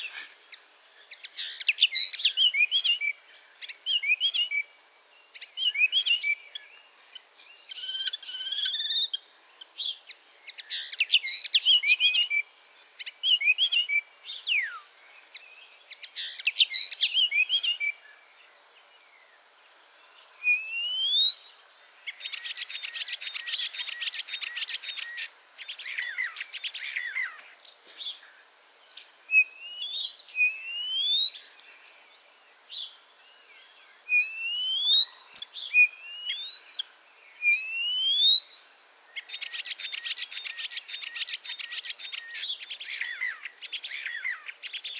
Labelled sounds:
Common Starling (Sturnus vulgaris)
- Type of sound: alarm call, call, dawn song, duet, imitation, song
- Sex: female, male
- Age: adult
- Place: Sankt Oswald, Freyung-Grafenau, Lower Bavaria, Bavaria, Germany
- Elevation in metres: 800
- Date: 2024-03-10 06:25
- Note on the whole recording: shortly before sunrise 2 Starlings sit on the roof antenna singing, at slightest from 01:16 apparently a duet. Imitations: Common Linnet right at the beginning, combined with flute motif as from Blackcap; in between 00:07 "Lahnen" of Kestrel; 00:22 Barn Swallow combined with a soft whistle - either in two voices or as a duet - from 00:25.80 combined with Oriole imitations (song). Then typical Starling whistles, from 00:39 again Barn Swallow + soft whistles, then + Oriole imitations. From 01:16 after disturbance by other starlings flying in, a wonderful whistle duet. 01:38 departure noises, then in a large garden tree, even closer to the microphone. Five other Starlings arrive, some fly off again, situation unclear. 03:28 and 04:35 Red Kite imitations, from 03:36 Buzzard imitations